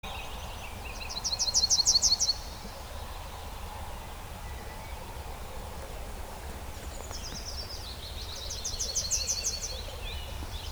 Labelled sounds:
Yellowhammer (Emberiza citrinella)
- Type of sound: song
- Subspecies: erythrogenys
- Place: Laishevskiy rayon, Respublika Tatarstan, Russian Federation
- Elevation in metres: 110
- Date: 2016-05-02 05:00